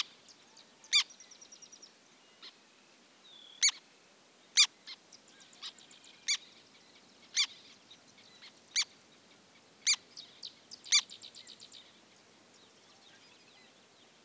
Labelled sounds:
Black Tern (Chlidonias niger)
- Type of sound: alarm call